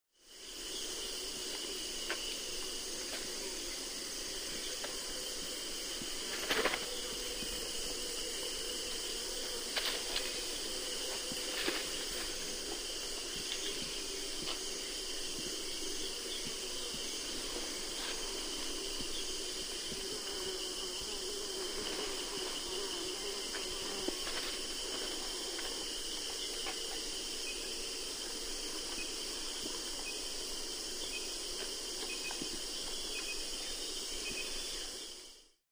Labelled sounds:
White-necked Rockfowl (Picathartes gymnocephalus)
- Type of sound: call
- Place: Nyamibe Forest (Bonkro), Ghana
- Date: 2022-03-20 17:00
- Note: Soft 'kuk' grunts and wingnoise